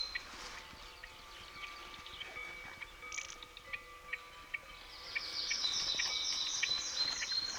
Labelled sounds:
Rock Partridge (Alectoris graeca)
- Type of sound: subsong
- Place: Arrondissement de Thonon-les-Bains (near Vacheresse), Haute-Savoie, Auvergne-Rhône-Alpes, France
- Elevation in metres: 1700
- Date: 2022-06-06 07:00